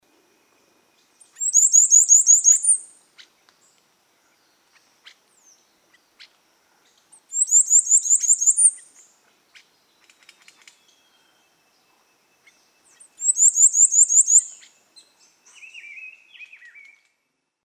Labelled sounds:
Temminck's Seedeater (Sporophila falcirostris)
- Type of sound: Song
- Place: Boa Nova, BA - wet forest, Brazil
- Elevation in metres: 825
- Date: 2002-07-24 10:35
- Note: Humid forest. In canopy, c. 25 m up